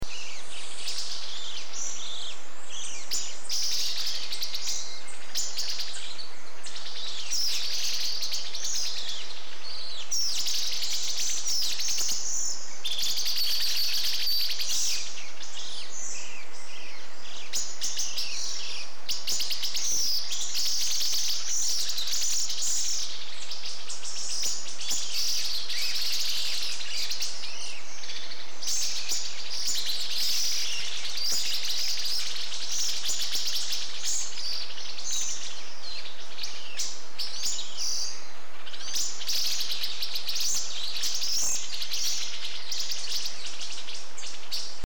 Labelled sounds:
Olive-green Tanager (Orthogonys chloricterus)
- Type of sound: call
- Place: Reserva Ecológica de Guapiaçu, RJ, Brazil
- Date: 2006-09-12 15:00